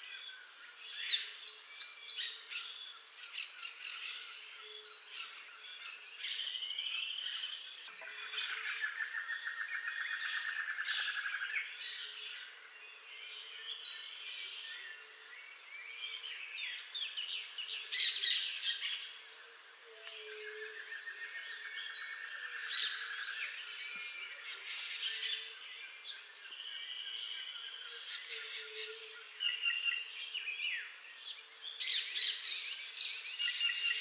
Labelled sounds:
Barred Antshrike (Thamnophilus doliatus)
- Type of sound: song